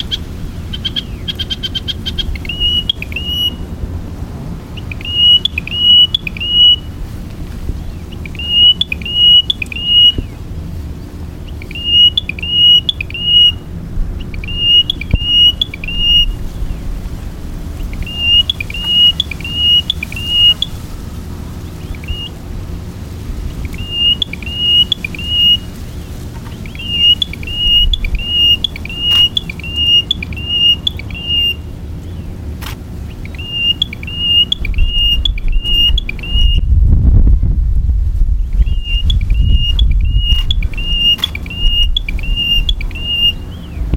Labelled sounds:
Taiwan Bush Warbler (Locustella alishanensis)
- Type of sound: call, song
- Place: 太平山莊, Taiwan
- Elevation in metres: 1900
- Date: 2023-05-28 10:27